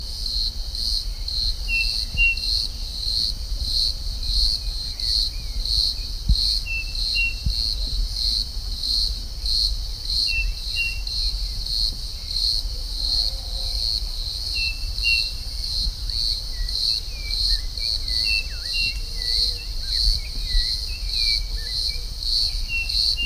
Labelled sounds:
Striped Cuckoo (Tapera naevia)
- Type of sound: song
- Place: Serra do Cipo, Minas Gerais, Brazil
- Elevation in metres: 950
- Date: 2016-09-28 17:30